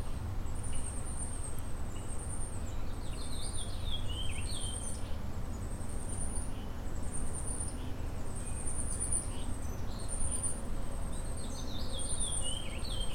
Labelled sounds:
House Finch (Haemorhous mexicanus)
- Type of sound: song